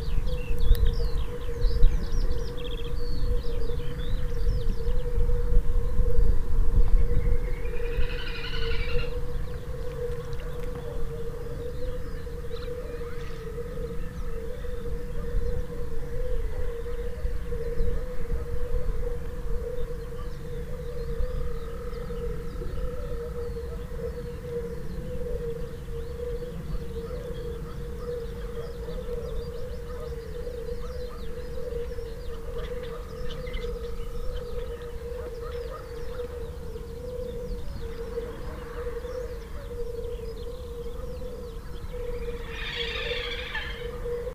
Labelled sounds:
Little Grebe (Tachybaptus ruficollis)
- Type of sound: song